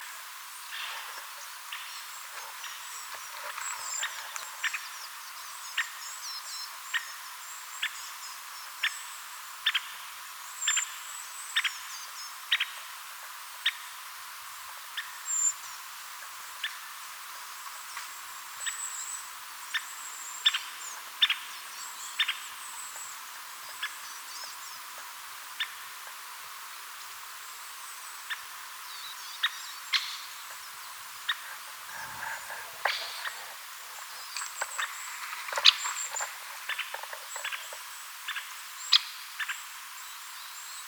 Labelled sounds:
White-backed Woodpecker (Dendrocopos leucotos)
- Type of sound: call
- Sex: male
- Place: Garmisch-Partenkirchen (near Krün), Oberbayern, Bayern, Germany
- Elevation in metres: 1300
- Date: 2017-08-25 08:00
- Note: agitated response to playback of a male White-backed Woodpecker, joined towards the end by 4 clearly different calls of a male Great Spotted Woodpecker